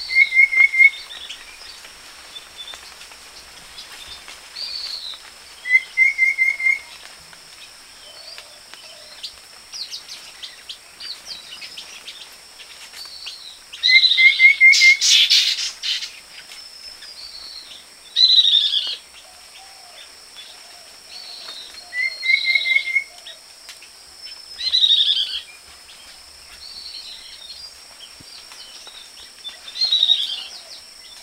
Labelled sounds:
Buff-chested Babbler (Cyanoderma ambiguum)